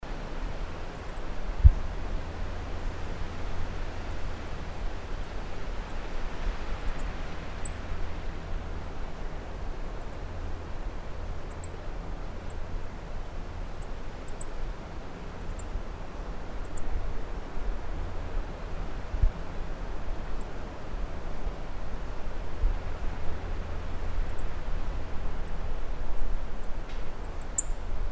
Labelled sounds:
Rufous-winged Tanager (Tangara lavinia)
- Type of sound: song
- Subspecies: dalmasi
- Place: Altos del Torreón, Altos de Cerro Azul, Panama
- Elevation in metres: 800
- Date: 2015-01-22 14:00